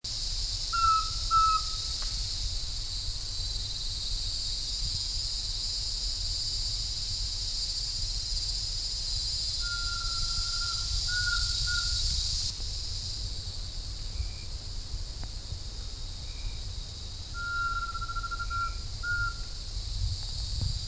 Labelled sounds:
East Brazilian Pygmy Owl (Glaucidium minutissimum)
- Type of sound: song
- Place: Carlos Botelho State Park, Sao Paulo state, Brazil
- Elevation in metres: 800
- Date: 2006-04-05 18:30